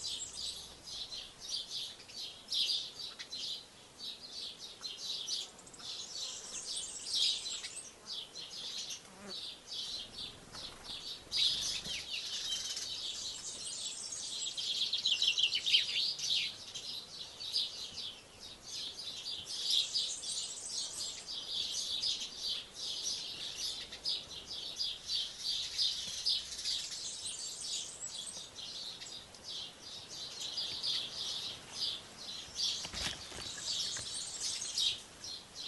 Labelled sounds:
House Sparrow (Passer domesticus)